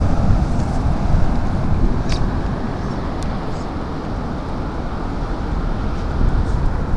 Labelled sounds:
Campbell Teal (Anas nesiotis)
- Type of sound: call
- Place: Stewart Island, Southland District, Southland, New Zealand
- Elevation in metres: 20
- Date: 2015-11-10 02:00